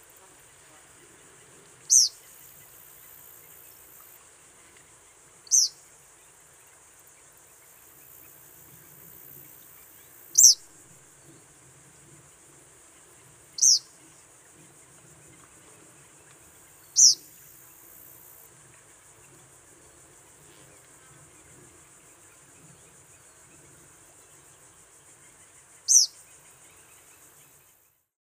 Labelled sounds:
Eastern Kingbird (Tyrannus tyrannus)
- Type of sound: call